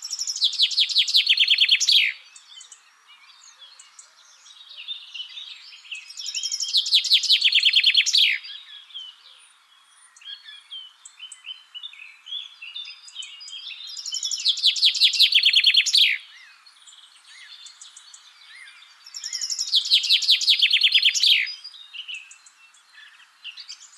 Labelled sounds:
Common Chaffinch (Fringilla coelebs)
- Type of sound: song